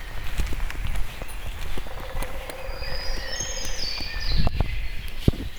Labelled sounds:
Black Woodpecker (Dryocopus martius)
- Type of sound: drumming
- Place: Cochem-Zell (near Cochem), Rheinland-Pfalz, Germany
- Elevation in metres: 300
- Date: 2020-06-15 12:30
- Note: could it be a black woodpecker, drumming on wood?